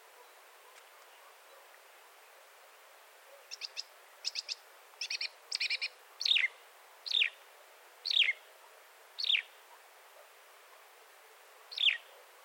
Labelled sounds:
Marsh Warbler (Acrocephalus palustris)
- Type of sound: song